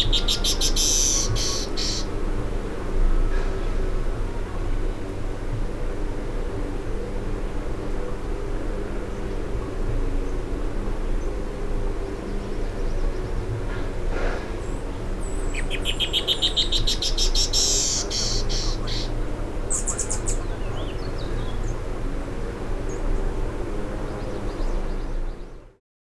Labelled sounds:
Canyon Wren (Catherpes mexicanus)
- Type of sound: song